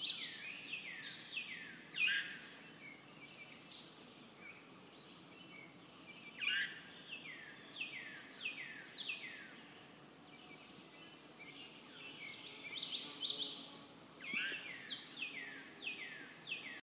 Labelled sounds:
Veery (Catharus fuscescens)
- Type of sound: alarm call